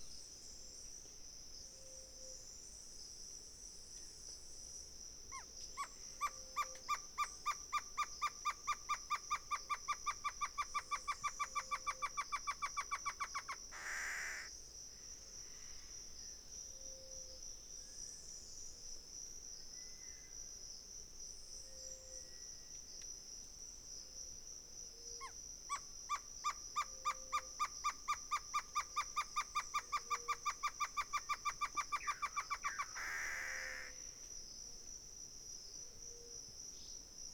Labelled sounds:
Great Antshrike (Taraba major)
- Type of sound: song
- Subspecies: semifasciatus
- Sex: male
- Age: adult
- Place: Parauapebas, Pará, Brazil
- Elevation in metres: 240
- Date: 2022-06-29 8:51